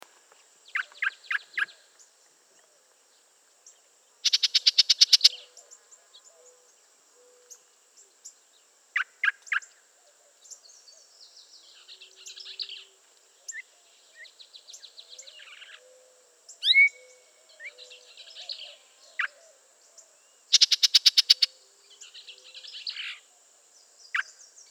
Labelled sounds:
Yellow-breasted Chat (Icteria virens)
- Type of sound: song
- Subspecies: auricollis
- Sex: male
- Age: adult
- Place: Leslie Canyon National Wildlife Refuge, Cochise County, Arizona, United States
- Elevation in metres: 1400
- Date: 2022-08-06 06:34